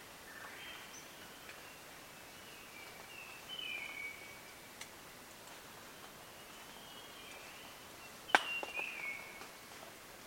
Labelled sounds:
Olive-flanked Ground Robin (Cossypha anomala)
- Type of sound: song